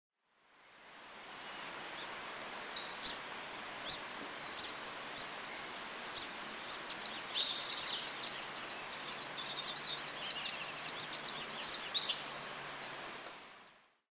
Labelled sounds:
Scrub Tanager (Stilpnia vitriolina)
- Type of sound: song
- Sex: male
- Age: adult
- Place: Pereira, Risaralda, Colombia
- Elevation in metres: 2000
- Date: 2023-07-30 08:30